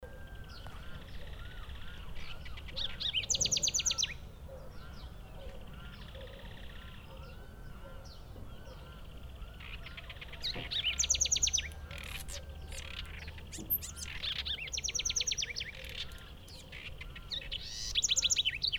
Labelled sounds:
House Wren (Troglodytes aedon)
- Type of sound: song
- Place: Laguna Garcia (Reserva Biosfera Laguna de Oca), ciudad de Formosa, Formosa, Argentina
- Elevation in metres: 40
- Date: 2011-08-06 07:00